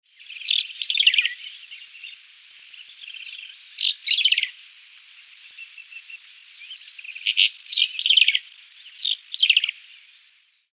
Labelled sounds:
Brown-chested Martin (Progne tapera)
- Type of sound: song
- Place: Otamendi, Campana, Buenos Aires, Argentina
- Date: 2001-11-20